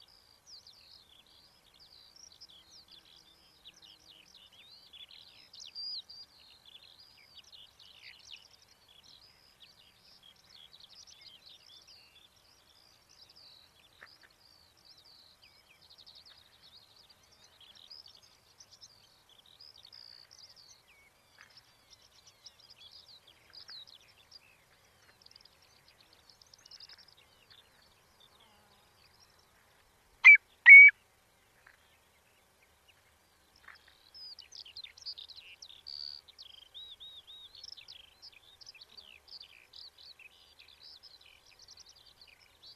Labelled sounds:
Common Redshank (Tringa totanus)